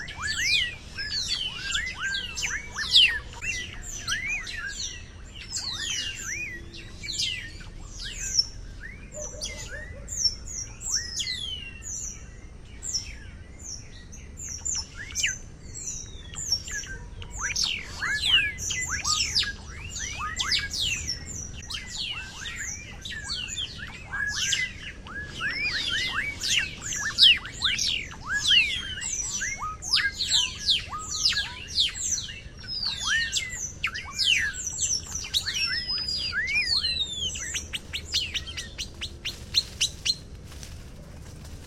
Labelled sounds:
Melodious Blackbird (Dives dives)